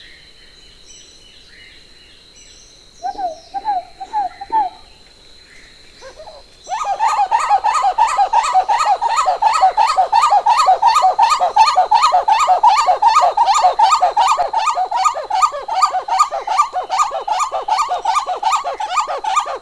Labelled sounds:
Spot-winged Wood Quail (Odontophorus capueira)